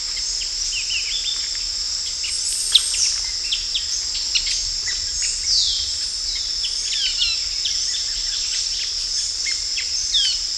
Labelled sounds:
Long-winged Antwren (Myrmotherula longipennis)
- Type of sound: call